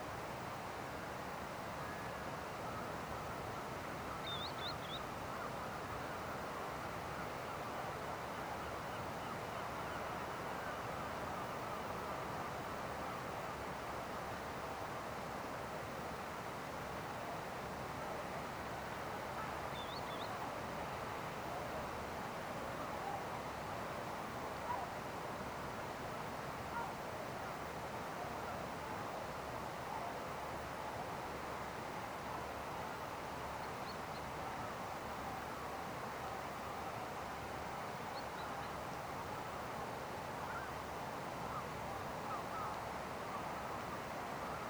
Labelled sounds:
Green Sandpiper (Tringa ochropus)